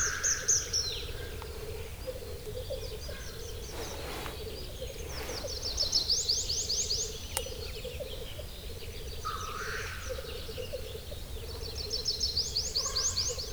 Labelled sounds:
Black Grouse (Lyrurus tetrix)
- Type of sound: song